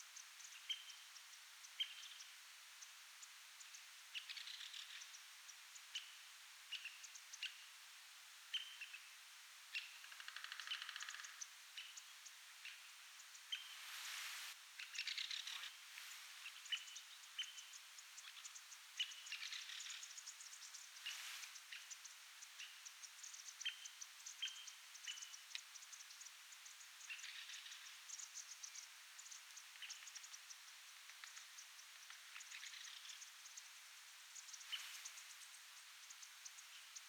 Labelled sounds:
American Three-toed Woodpecker (Picoides dorsalis)
- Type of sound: call, drumming
- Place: Long Draw Reservoir, Larimer County, Colorado, United States
- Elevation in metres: 3100
- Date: 2017-07-22 07:40